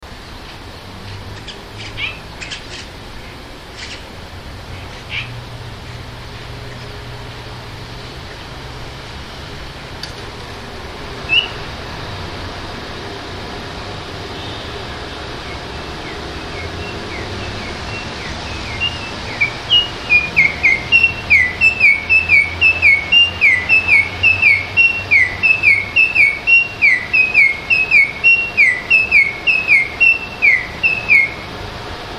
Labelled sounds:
Spot-breasted Oriole (Icterus pectoralis)
- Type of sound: song
- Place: San Salvador, El Salvador
- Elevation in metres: 650
- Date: 2011-06-21 17:20
- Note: song in response to distant bird